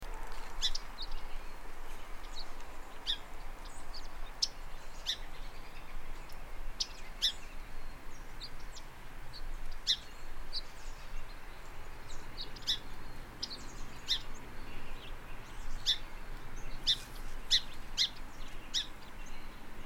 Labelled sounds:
Song Sparrow (Melospiza melodia)